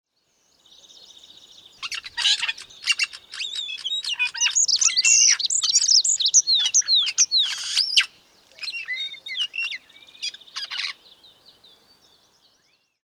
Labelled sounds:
Blue Whistling Thrush (Myophonus caeruleus)
- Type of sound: call
- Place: Tungnath, Uttarakhand, India
- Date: 2019-04-21 5:42